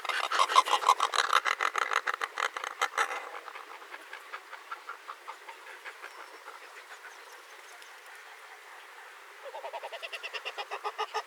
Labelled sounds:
Antarctic Petrel (Thalassoica antarctica)